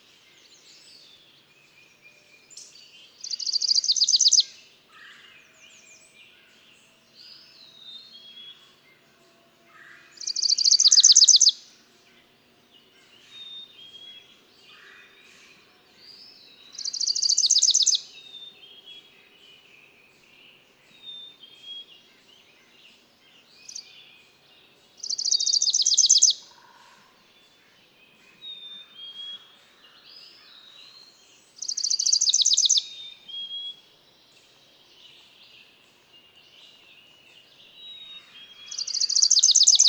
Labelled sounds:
Cerulean Warbler (Setophaga cerulea)